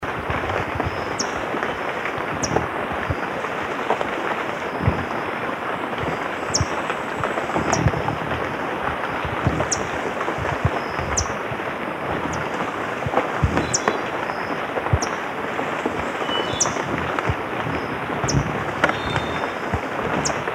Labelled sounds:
Empress Brilliant (Heliodoxa imperatrix)
- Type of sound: call
- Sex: female
- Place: Carchi: Chilma, Ecuador
- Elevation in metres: 2205
- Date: 2002-03-03 12:35